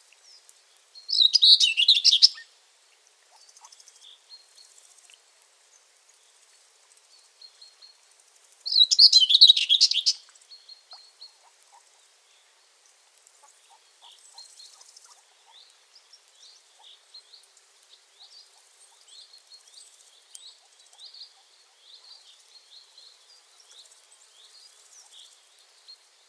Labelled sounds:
Common Whitethroat (Curruca communis)
- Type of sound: song